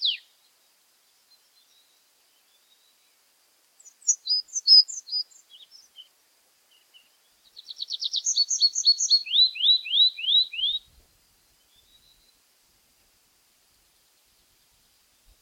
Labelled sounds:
Semicollared Flycatcher (Ficedula semitorquata)
- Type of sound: song